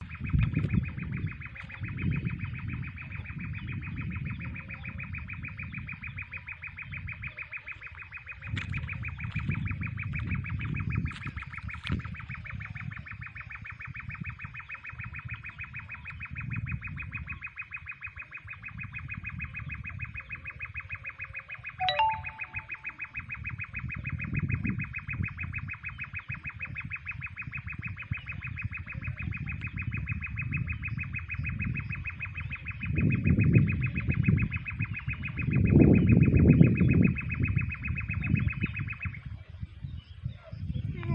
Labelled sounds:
Slender-tailed Nightjar (Caprimulgus clarus)
- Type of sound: song
- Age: adult
- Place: Mandegee farm, oloitoktok, Kenya
- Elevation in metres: 1500
- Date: 2020-10-02 18:38
- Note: bird calling on top of a euphorbia tree